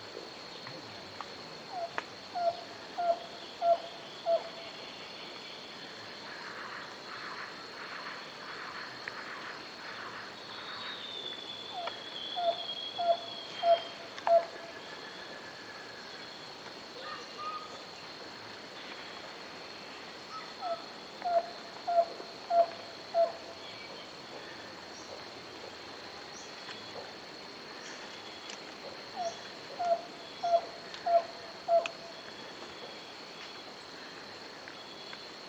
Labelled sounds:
White-lored Antpitta (Hylopezus fulviventris)
- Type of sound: song